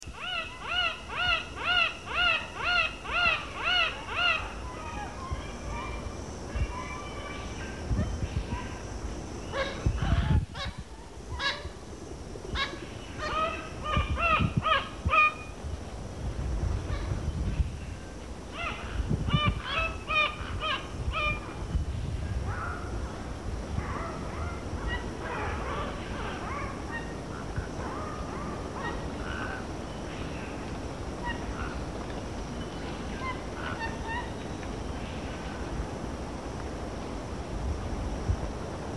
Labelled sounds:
Horned Parakeet (Eunymphicus cornutus)
- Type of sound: call, flight call
- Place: Parc Provincial de La Riviere bleue, New Caledonia, France
- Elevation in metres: 550
- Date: 1998-12-12 09:00